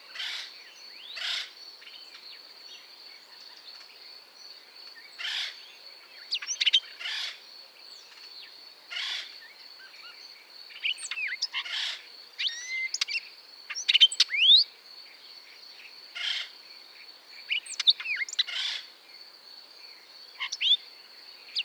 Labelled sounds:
Hooded Oriole (Icterus cucullatus)
- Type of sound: dawn song